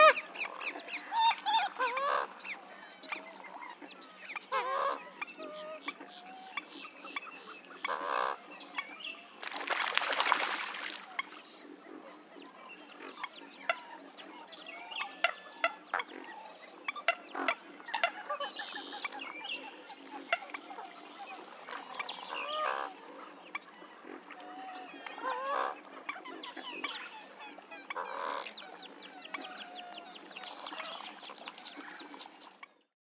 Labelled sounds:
Purple Gallinule (Porphyrio martinica)